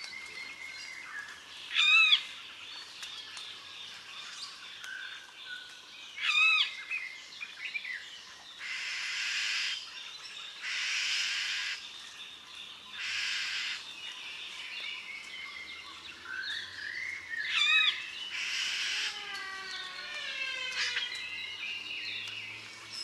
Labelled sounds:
Golden-tailed Woodpecker (Campethera abingoni)
- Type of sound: call